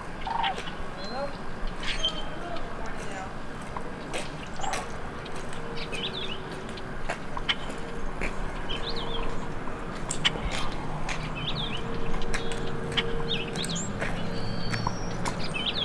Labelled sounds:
Purple Finch (Haemorhous purpureus)
- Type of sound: call